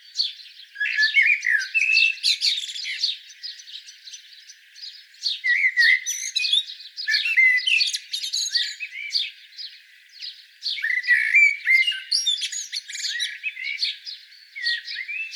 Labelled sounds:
Common Blackbird (Turdus merula)
- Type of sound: song